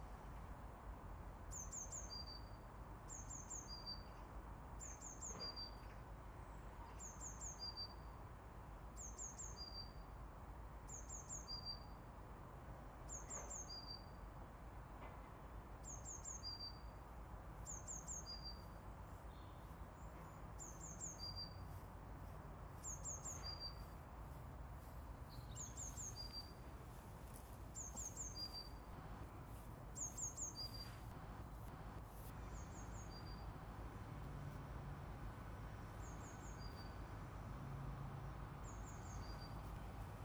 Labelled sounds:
Eurasian Blue Tit (Cyanistes caeruleus)
- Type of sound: song
- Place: Great Britain (near London), Greater London, England, United Kingdom
- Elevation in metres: 20
- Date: 2019-04-06 14:50